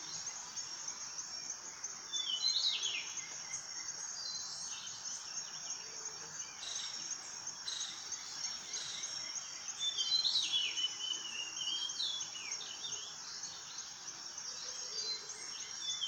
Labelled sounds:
Rufous-breasted Wren (Pheugopedius rutilus)
- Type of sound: song